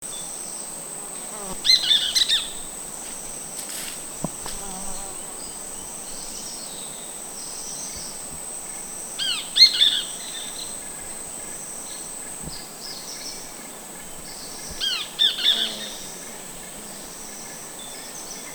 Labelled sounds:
Dusky-chested Flycatcher (Myiozetetes luteiventris)
- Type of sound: song
- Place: Cujubim, Rondônia, Brazil
- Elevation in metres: 110
- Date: 2014-11-05 09:30
- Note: FCF1195 - Fonoteca Casa da Floresta